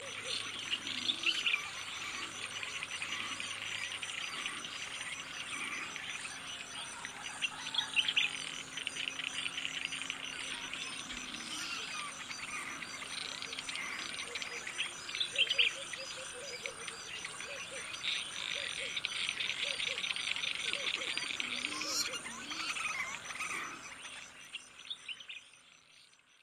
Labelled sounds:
Black Crake (Zapornia flavirostra)
- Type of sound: call
- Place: Korhogo, Région des Savanes, Ivory Coast
- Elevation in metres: 340
- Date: 2017-05-05 06:30